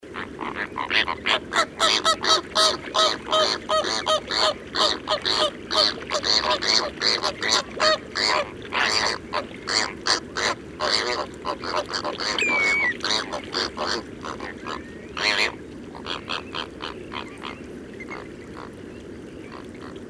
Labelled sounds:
Greater Flamingo (Phoenicopterus roseus)
- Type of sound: call
- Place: L'Ampolla, El Baix Ebre, Catalunya, Spain
- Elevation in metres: 0
- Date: 2024-03-27 18:00